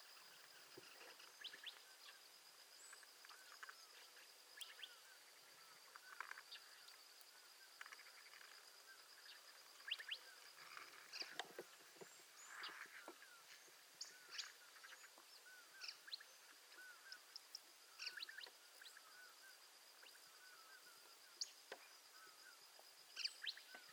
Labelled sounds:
Curve-billed Thrasher (Toxostoma curvirostre)
- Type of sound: call